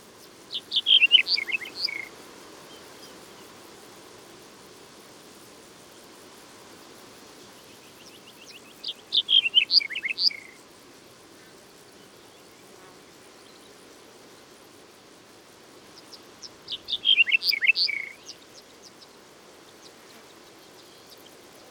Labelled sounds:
Black-headed Bunting (Emberiza melanocephala)
- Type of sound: song